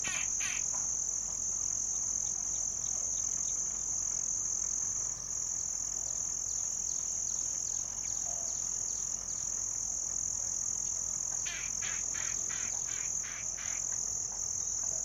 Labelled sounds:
Broad-billed Roller (Eurystomus glaucurus)
- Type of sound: call, song
- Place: Lake Victoria Serena Resort, Kyadondo, Mpigi, Central Region, Uganda
- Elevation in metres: 1200
- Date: 2012-12-17 07:00